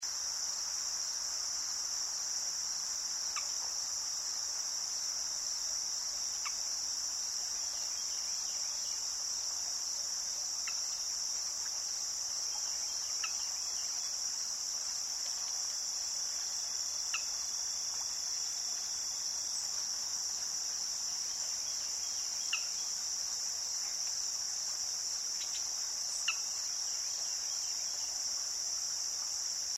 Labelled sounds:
Sora (Porzana carolina)
- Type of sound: call
- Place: Whitemarsh Township (near Lafayette Hill), Montgomery County, Pennsylvania, United States
- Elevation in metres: 50
- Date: 2020-08-29 06:18